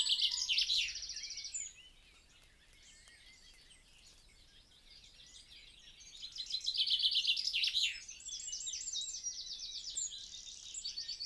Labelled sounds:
Common Chaffinch (Fringilla coelebs)
- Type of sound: song